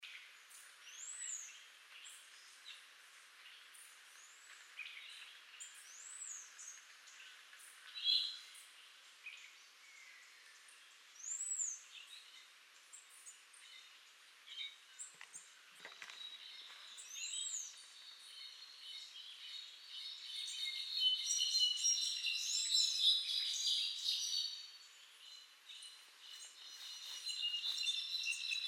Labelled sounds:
Azure-rumped Tanager (Poecilostreptus cabanisi)
- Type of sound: call
- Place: Canada Honda, near El Triunfo, Chiapas, Mexico
- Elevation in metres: 1200
- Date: 2015-03-27 11:46
- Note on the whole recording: not seen; ID later listening to recording